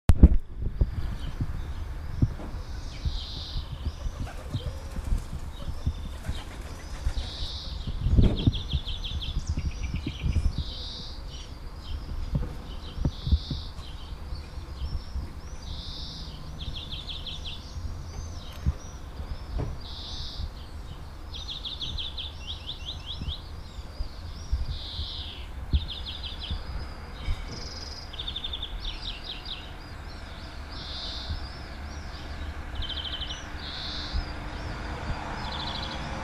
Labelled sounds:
European Greenfinch (Chloris chloris)
- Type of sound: song
- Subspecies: aurantiiventris
- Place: sevilla, andalucía, Spain
- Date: 2014-05-24